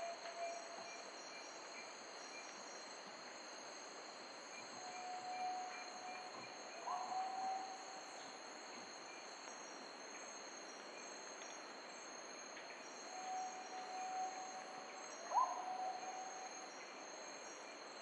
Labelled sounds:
Mentawai Scops Owl (Otus mentawi)